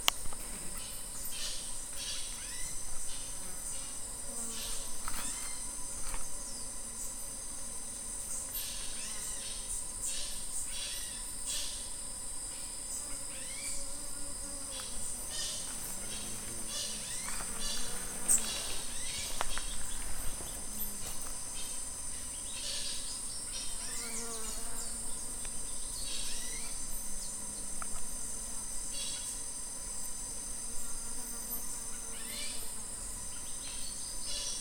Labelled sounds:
Mindanao Hornbill (Penelopides affinis)
- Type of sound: call
- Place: Lake Holon South Cotabato Mindanao, Philippines
- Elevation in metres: 1350
- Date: 2018-05-14 12:00